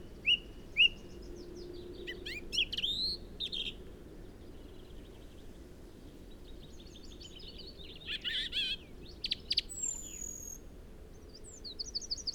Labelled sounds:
Song Thrush (Turdus philomelos)
- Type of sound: song
- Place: Ryedale District (near West Lutton), North Yorkshire, England, United Kingdom
- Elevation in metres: 100
- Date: 2017-06-17 08:06